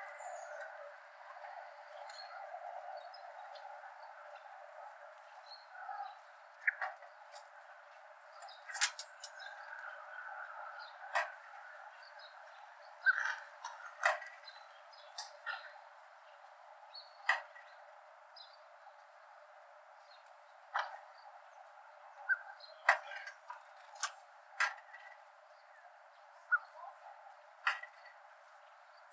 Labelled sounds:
Common Blackbird (Turdus merula)